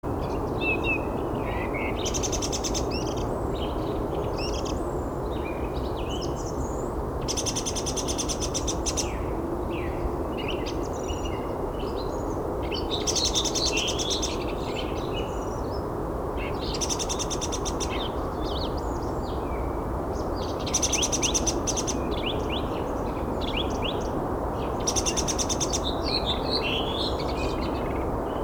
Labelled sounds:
Song Thrush (Turdus philomelos)
- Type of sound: alarm call
- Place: Cheboksary, Gorod Cheboksary, Chuvashia, Russian Federation
- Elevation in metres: 190
- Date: 2018-05-11 08:00